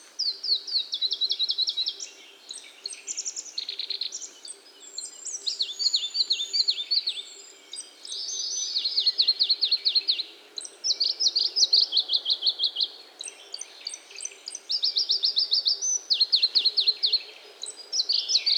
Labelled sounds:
Pallas's Leaf Warbler (Phylloscopus proregulus)
- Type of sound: song